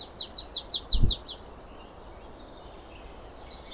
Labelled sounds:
Marsh Tit (Poecile palustris)
- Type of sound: song
- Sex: male
- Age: adult
- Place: Hattem, Hattem, Gelderland, Netherlands
- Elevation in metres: 20
- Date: 2021-05-10 6:50